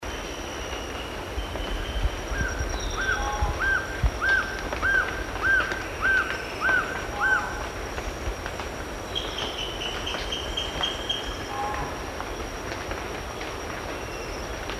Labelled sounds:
Black-throated Trogon (Trogon rufus)
- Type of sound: duet, duet(?)
- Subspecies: cupreicauda
- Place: Pichincha: Río Guaycuyacu, Ecuador
- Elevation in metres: 600
- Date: 2004-02-24 06:55